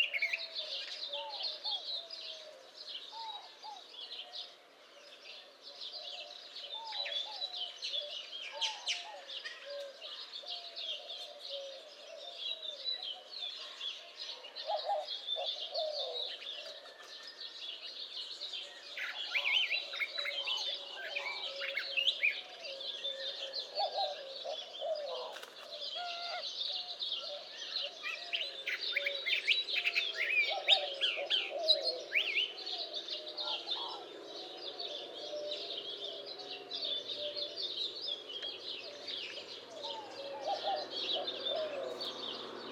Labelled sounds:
Inca Dove (Columbina inca)